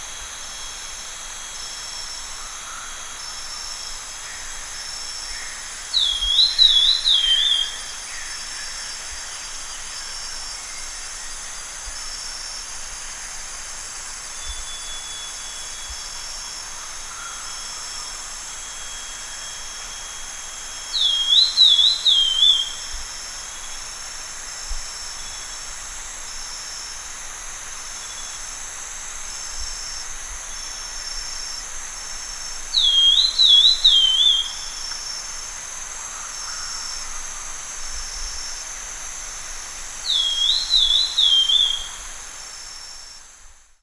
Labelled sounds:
Grey-headed Babbler (Stachyris poliocephala)
- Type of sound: song